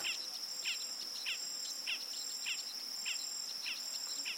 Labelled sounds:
Spot-flanked Barbet (Tricholaema lacrymosa)
- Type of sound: call
- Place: Lake Chala, Tanzania
- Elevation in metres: 950
- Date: 2011-11-26 07:30
- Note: bush country